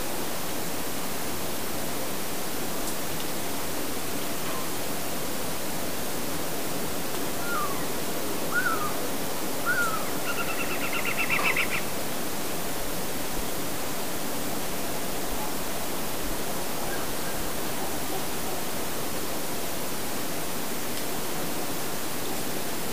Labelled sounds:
Great Spotted Cuckoo (Clamator glandarius)
- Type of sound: nocturnal flight call
- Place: Tierra de Mérida - Vegas Bajas (near Don Álvaro), Badajoz, Extremadura, Spain
- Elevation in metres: 260
- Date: 2020-04-21 01:44
- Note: NFC given by bird seemingly heading N. Between rain showers, wind slight southerly